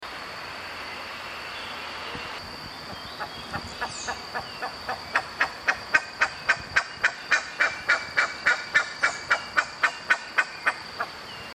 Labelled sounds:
Buff-necked Ibis (Theristicus caudatus)
- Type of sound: song
- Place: Brasilia, Federal District, Brazil
- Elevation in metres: 1100
- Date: 2013-11-06 07:30